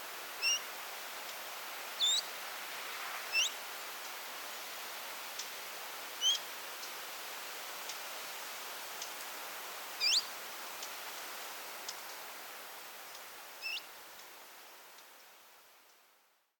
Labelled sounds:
Willow Warbler (Phylloscopus trochilus)
- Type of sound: call